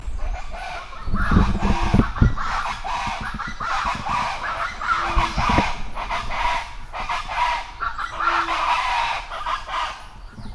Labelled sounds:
Rufous-headed Chachalaca (Ortalis erythroptera)
- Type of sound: call
- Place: Reserva El Tundo, Sozoranga, Loja, Ecuador
- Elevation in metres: 1700
- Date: 2020-02-07 09:08